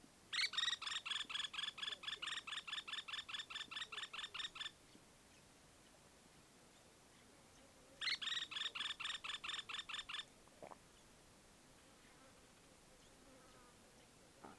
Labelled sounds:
African Grey Woodpecker (Dendropicos goertae)